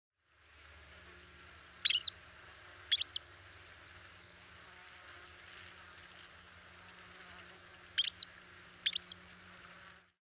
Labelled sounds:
Least Tern (Sternula antillarum)
- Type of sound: call
- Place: Biolab Road, Canaveral National Seashore, Brevard County, Florida, United States
- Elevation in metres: 0
- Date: 2013-07-12 11:26